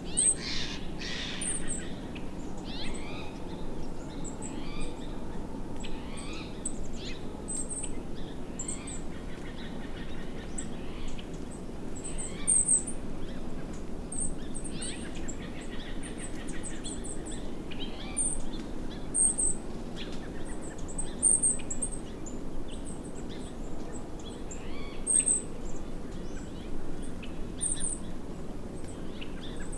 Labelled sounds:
Golden-crowned Kinglet (Regulus satrapa)